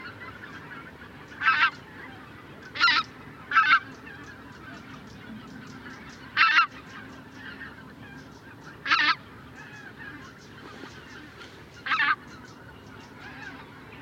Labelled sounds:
Greater White-fronted Goose (Anser albifrons)
- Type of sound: flight call
- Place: Arrondissement Diksmuide (near Diksmuide), West-Vlaanderen, Vlaams Gewest, Belgium
- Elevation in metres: 0
- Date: 2023-01-19 15:00
- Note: Not edited